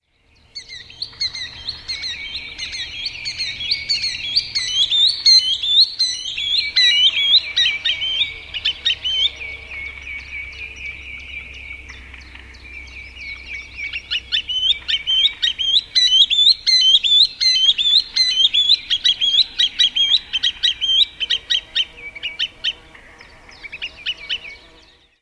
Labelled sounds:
Green Sandpiper (Tringa ochropus)
- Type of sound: song
- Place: Keskisenlampi, Joutsa, Central Finland, Finland
- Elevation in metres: 100
- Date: 2009-05-18 07:00